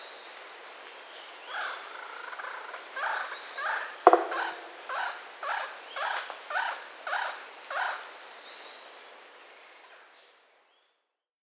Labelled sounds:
Red-necked Woodpecker (Campephilus rubricollis)
- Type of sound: call, drumming
- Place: Reserva Natural La Isla Escondida, Orito, Putumayo, Colombia
- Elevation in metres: 850
- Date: 2018-12-28 14:00
- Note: calls and nock from a pair